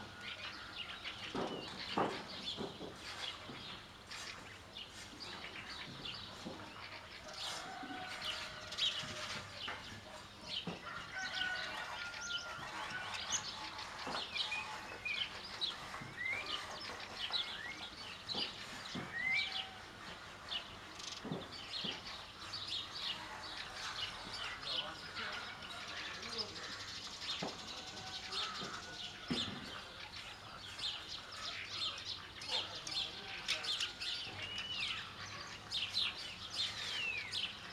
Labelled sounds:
Common Starling (Sturnus vulgaris)
- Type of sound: song